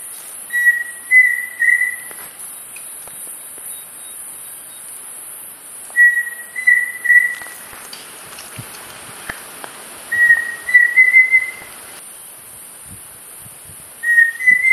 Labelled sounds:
Pheasant Cuckoo (Dromococcyx phasianellus)
- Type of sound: song
- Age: adult
- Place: Palmeiras de Goiás, Palmeiras de Goiás, Goiás, Brazil
- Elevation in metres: 600
- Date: 2021-09-17 8:52